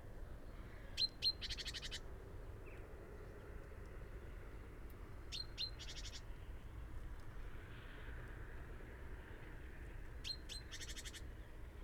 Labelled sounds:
Great Tit (Parus major)
- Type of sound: call